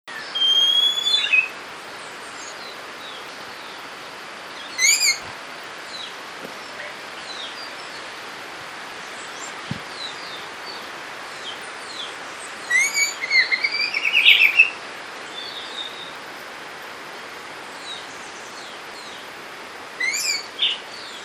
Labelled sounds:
Green-backed Becard (Pachyramphus viridis)
- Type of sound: song
- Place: Nerópolis, Goiás-Fundação Paulo de Tarso, Brazil
- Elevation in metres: 850
- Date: 2018-05-29 9:25